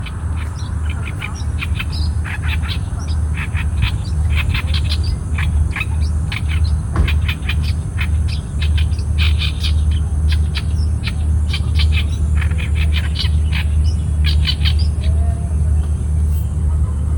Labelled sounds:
Oriental Reed Warbler (Acrocephalus orientalis)
- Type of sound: song
- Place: Singapore
- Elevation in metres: 50
- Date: 2021-01-03 08:00